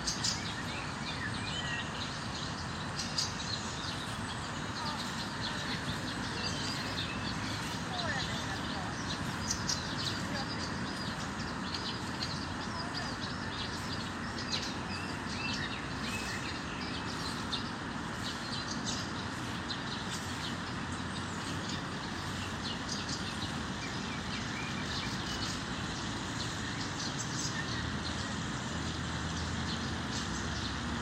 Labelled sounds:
Eurasian Reed Warbler (Acrocephalus scirpaceus)
- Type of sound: song